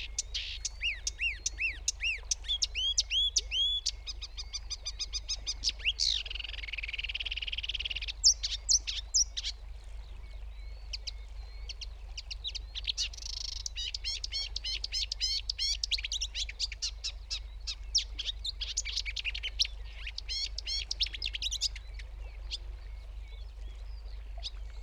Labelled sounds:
Marsh Warbler (Acrocephalus palustris)
- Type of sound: song